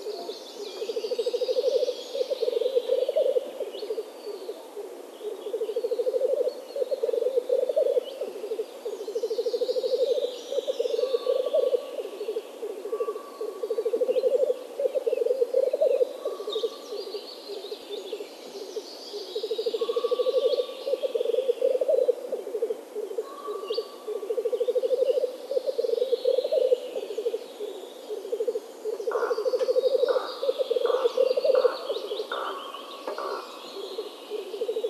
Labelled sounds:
Black Grouse (Lyrurus tetrix)
- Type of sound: display